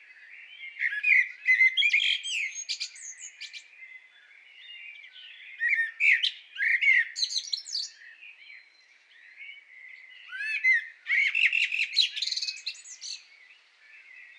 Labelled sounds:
Common Blackbird (Turdus merula)
- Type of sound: song